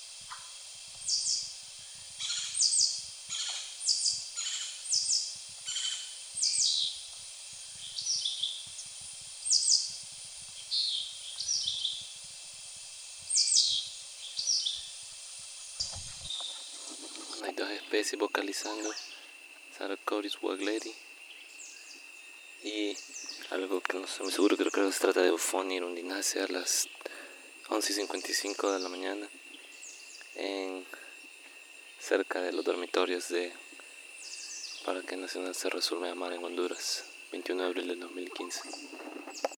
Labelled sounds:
Yellow-throated Euphonia (Euphonia hirundinacea)
- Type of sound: song